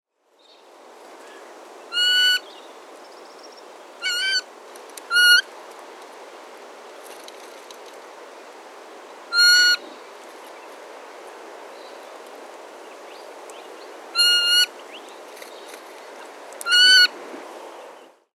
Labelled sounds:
Singing Honeyeater (Gavicalis virescens)
- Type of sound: call
- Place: Paroo Darling National Park, New South Wales, Australia
- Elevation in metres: 120
- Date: 2021-10-02 18:00